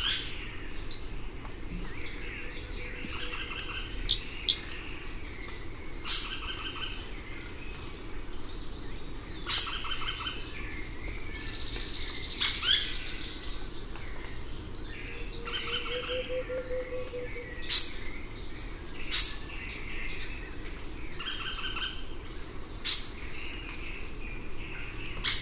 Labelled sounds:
Black-cheeked Gnateater (Conopophaga melanops)
- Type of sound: call